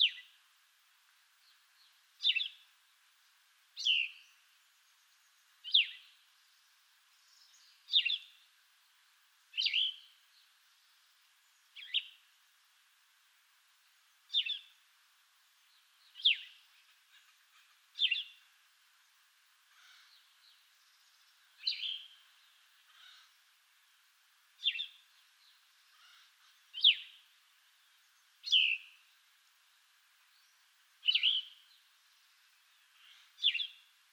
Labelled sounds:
Plumbeous Vireo (Vireo plumbeus)
- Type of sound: song